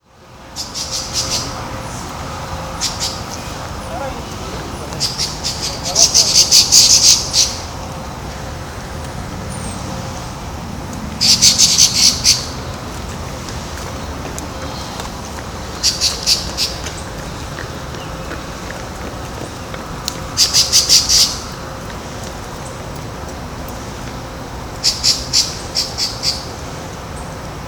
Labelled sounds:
Pale-breasted Thrush (Turdus leucomelas)
- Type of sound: call
- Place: Ibirapuera Park, São Paulo city, São Paulo State, Brazil
- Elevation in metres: 750
- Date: 2012-12-07 10:00
- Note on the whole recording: Four individuals call